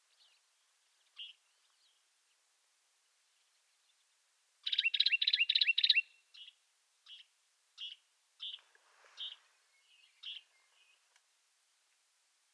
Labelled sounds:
Juniper Titmouse (Baeolophus ridgwayi)